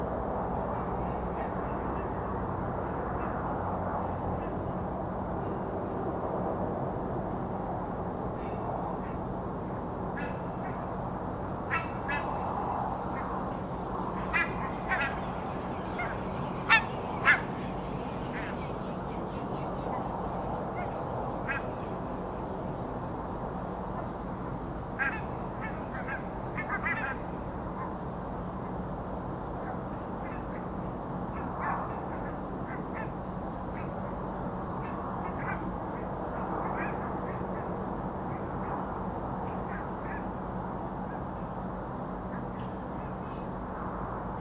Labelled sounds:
Barnacle Goose (Branta leucopsis)
- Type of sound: flight call
- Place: Helsinki, Helsinki, Uusimaa, Finland
- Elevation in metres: 40
- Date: 2020-08-25 21:54